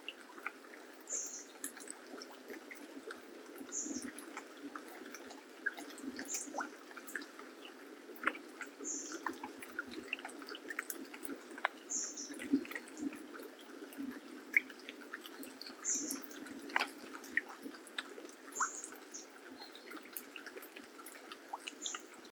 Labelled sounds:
Spotted Flycatcher (Muscicapa striata)
- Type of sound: call